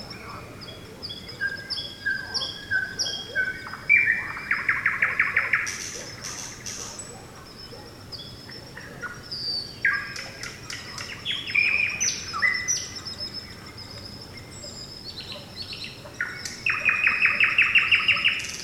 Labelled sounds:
Thrush Nightingale (Luscinia luscinia)
- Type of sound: song